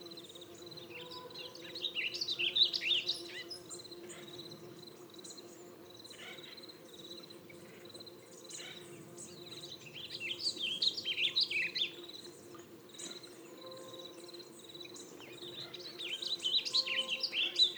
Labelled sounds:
Warbling Vireo (Vireo gilvus)
- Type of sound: song